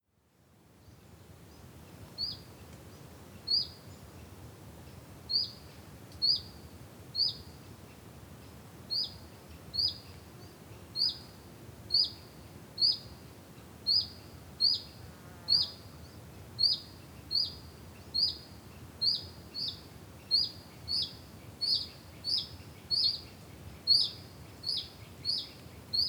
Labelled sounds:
Common Chiffchaff (Phylloscopus collybita)
- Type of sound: call, sweeoo call
- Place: Naturpark Stromberg-Heuchelberg, Baden-Württemberg, Germany
- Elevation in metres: 300
- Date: 2017-07-22 13:45
- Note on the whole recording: Sweeoo call. Two Chiffchaffs, probably pair, and juveniles nearby. High-pass filter 75 Hz 48 dB. Cut 1 of 2. Common Chiffchaff (Phylloscopus collybita) sweeoo calls 2017